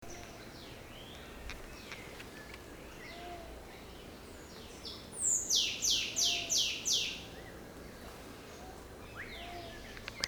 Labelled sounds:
Grey-headed Dove (Leptotila plumbeiceps)
- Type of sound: song
- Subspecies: plumbeiceps
- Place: EcoFinca Luna del Puente, Santa Cruz de Yojoa, Cortés, Honduras
- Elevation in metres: 650
- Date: 2016-05-14 08:00